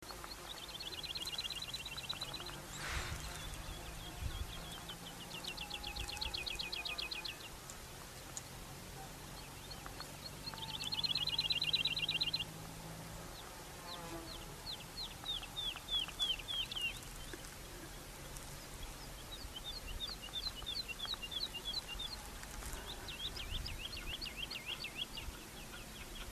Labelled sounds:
Woodlark (Lullula arborea)
- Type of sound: song
- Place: Peredo da Bemposta, Mogadouro, Bragança, Portugal
- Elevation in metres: 700
- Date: 2018-10-06 09:30